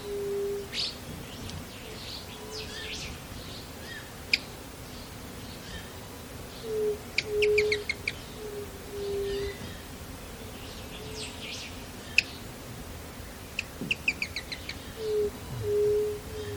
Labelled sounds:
Pearly-vented Tody-Tyrant (Hemitriccus margaritaceiventer)
- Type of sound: calls